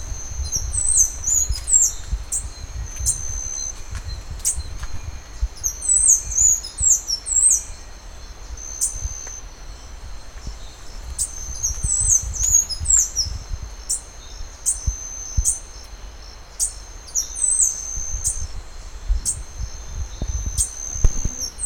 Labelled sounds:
Orange-billed Sparrow (Arremon aurantiirostris)
- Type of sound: song